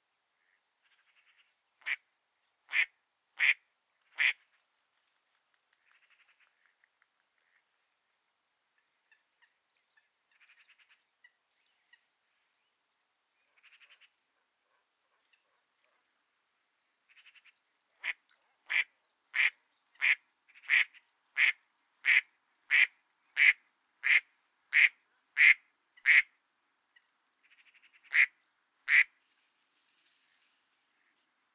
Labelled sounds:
Mallard (Anas platyrhynchos)
- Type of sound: call